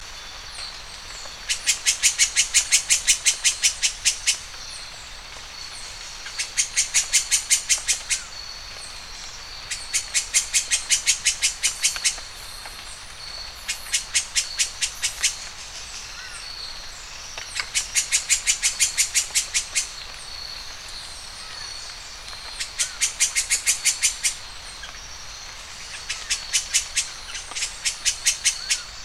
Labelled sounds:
Red-crowned Ant Tanager (Habia rubica)
- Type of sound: call
- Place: Boa Nova humid area, Bahia, Brazil
- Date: 2004-02-05 05:30
- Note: ID certainty 100%. (Archiv. tape 307 side B track 1 seq. B)